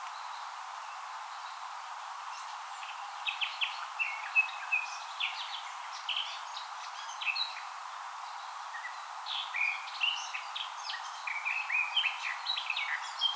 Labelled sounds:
Eurasian Blackcap (Sylvia atricapilla)
- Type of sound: song